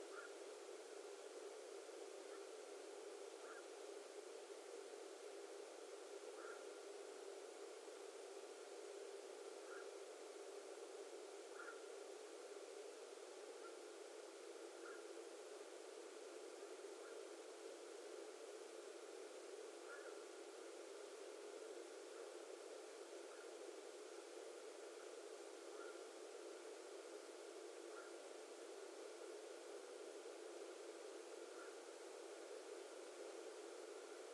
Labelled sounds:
Black-crowned Night Heron (Nycticorax nycticorax)
- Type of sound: nocturnal flight call